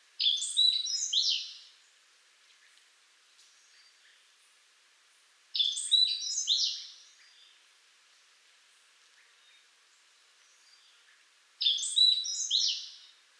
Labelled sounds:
Orange-billed Nightingale-Thrush (Catharus aurantiirostris)
- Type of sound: song